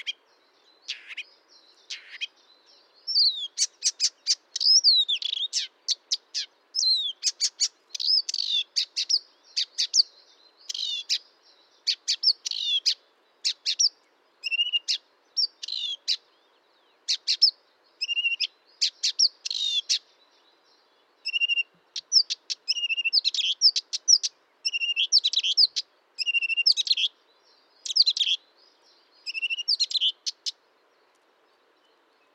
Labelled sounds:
Blyth's Reed Warbler (Acrocephalus dumetorum)
- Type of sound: song